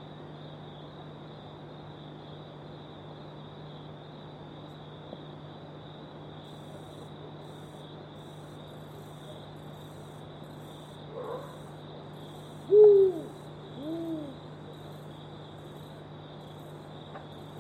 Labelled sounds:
Spotted Eagle-Owl (Bubo africanus)
- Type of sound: call